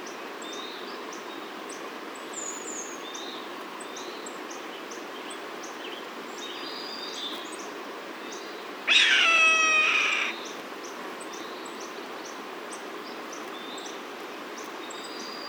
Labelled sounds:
Red-tailed Hawk (Buteo jamaicensis)
- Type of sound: call